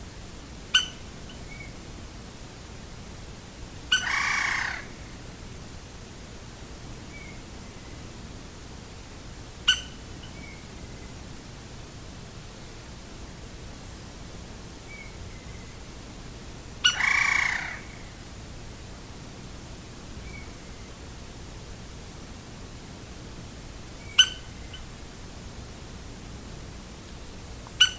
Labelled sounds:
Lineated Woodpecker (Dryocopus lineatus)